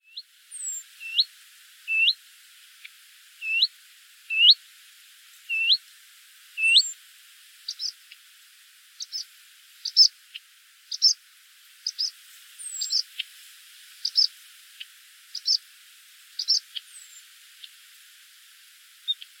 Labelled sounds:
Bluethroat (Luscinia svecica)
- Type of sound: alarm call
- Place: Fieler Moor, Nordhastedt, Dithmarschen, Schleswig-Holstein, Germany
- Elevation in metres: 0
- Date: 2012-05-26
- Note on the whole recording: in degenerated bog with pastures, ditches and shrubs. Remark that the only bluethroat originary sound seems to be the 'tk' sound, while the others seems to be imitations, e. g. from willow warbler, wagtail etc